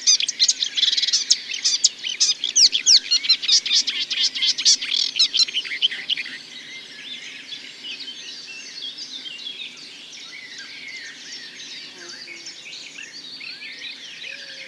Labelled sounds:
Marsh Warbler (Acrocephalus palustris)
- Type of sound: song